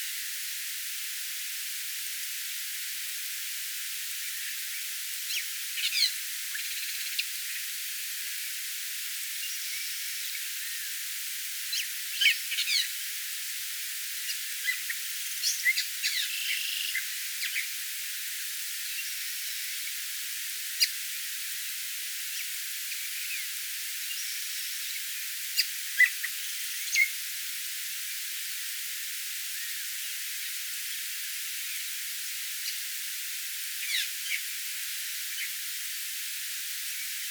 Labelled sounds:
Austral Blackbird (Curaeus curaeus)
- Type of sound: song